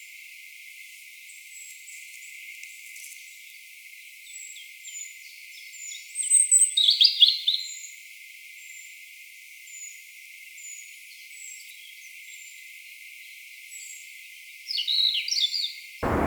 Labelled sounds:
European Robin (Erithacus rubecula)
- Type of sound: song